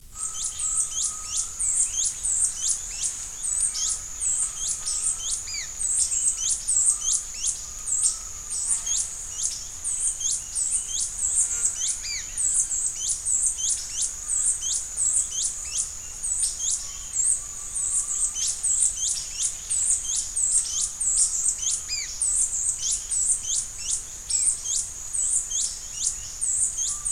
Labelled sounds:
Cinnamon-throated Hermit (Phaethornis nattereri)
- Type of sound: song
- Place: Pantanal, Porto Jofre area, Mato Grosso, Brazil
- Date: 2005-07-29 12:00
- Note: ID certainty 100%. ID based on voice. (Archiv. tape 377 side B track 16 seq. B)